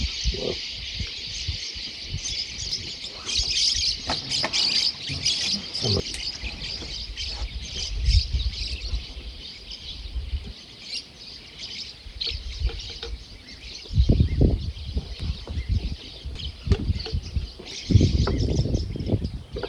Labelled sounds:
Lilian's Lovebird (Agapornis lilianae)
- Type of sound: call
- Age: adult
- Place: Hurungwe, Mashonaland West Province, Zimbabwe
- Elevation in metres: 600
- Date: 2023-12-06 10:55